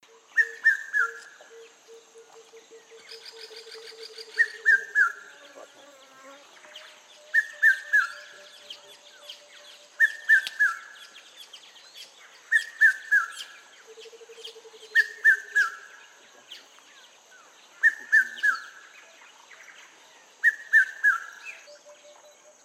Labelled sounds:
Red-chested Cuckoo (Cuculus solitarius)
- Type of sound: song
- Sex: male
- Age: adult
- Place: Cheringoma, Sofala, Mozambique
- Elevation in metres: 50
- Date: 2019-12-15 08:30
- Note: Bird heard calling from woodland along the roadside in the morning in summer